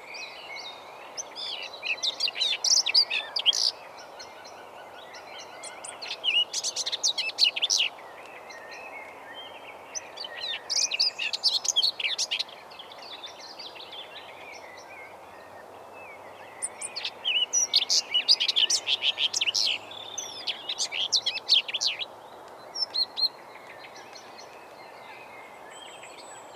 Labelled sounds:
Common Whitethroat (Curruca communis)